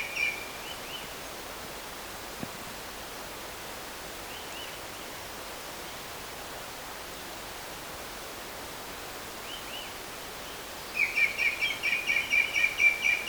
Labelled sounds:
Madagascar Wood Rail (Mentocrex kioloides)
- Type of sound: song